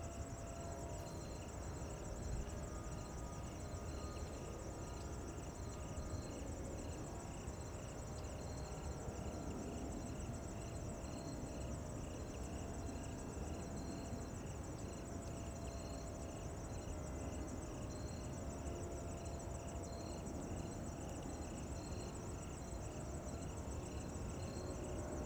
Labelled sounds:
Myrtle Warbler (Setophaga coronata)
- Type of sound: flight call